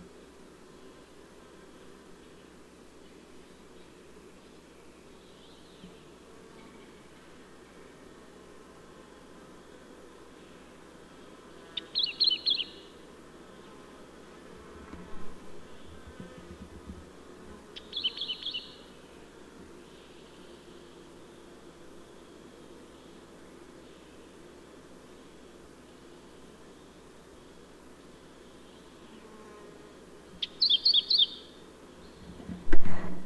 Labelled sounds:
Sulphur-bellied Warbler (Phylloscopus griseolus)
- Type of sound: song